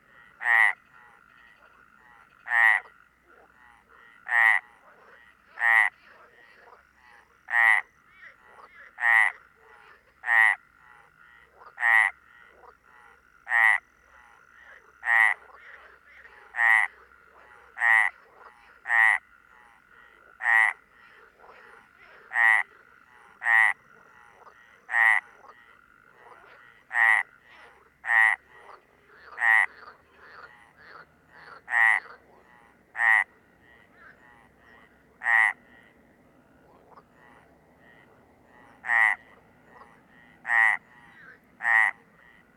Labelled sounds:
Mediterranean Tree Frog (Hyla meridionalis)
- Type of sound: advertisement call